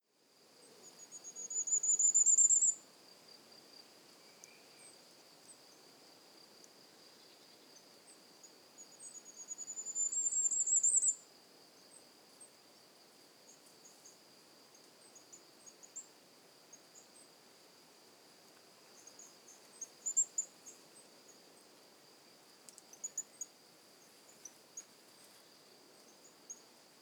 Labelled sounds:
Common Firecrest (Regulus ignicapilla)
- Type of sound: song
- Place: Causses du Quercy Natural Regional Park (near Caniac-du-Causse), Lot, Occitanie, France
- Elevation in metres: 340
- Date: 2021-04-17 15:20